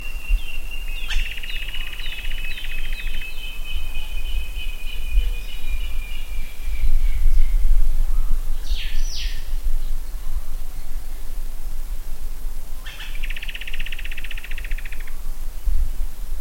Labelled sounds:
Elegant Crescentchest (Melanopareia elegans)
- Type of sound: call
- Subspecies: paucalensis
- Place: Guara, 10km NNW Cariamanga, Loja, Ecuador
- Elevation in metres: 1200
- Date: 2010-05-12 08:44
- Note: uncommon fast call on steep slope above Pishinamaca river